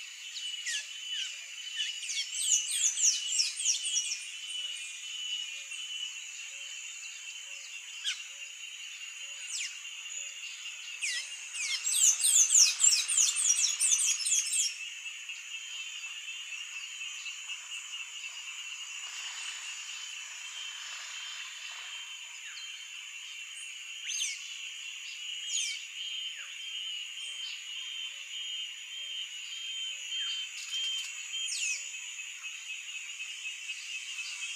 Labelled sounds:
Blue-grey Tanager (Thraupis episcopus)